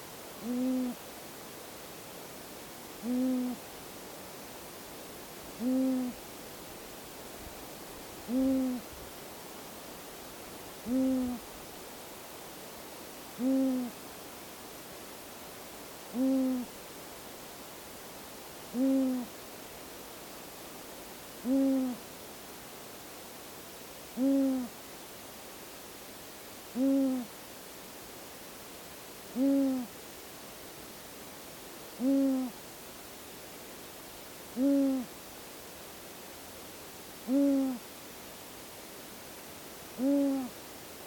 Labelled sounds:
Long-eared Owl (Asio otus)
- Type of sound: song